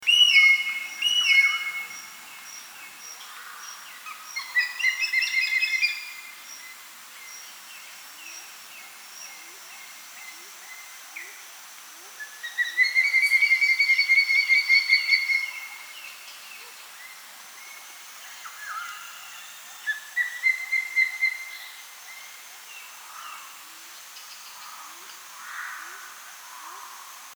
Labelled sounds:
Black-capped Lory (Lorius lory)
- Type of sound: call
- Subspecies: erythrothorax
- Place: Varirata National Park, Central Province, Papua New Guinea
- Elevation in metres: 850
- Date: 2016-09-04 15:43